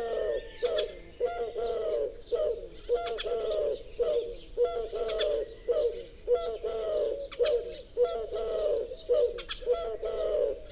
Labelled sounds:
Eurasian Tree Sparrow (Passer montanus)
- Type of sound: song